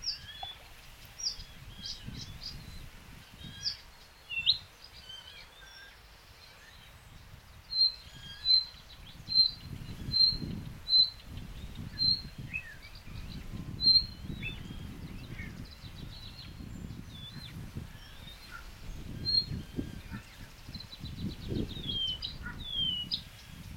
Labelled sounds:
Blyth's Reed Warbler (Acrocephalus dumetorum)